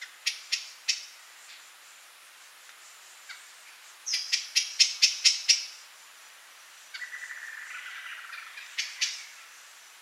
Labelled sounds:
Red-crowned Ant Tanager (Habia rubica)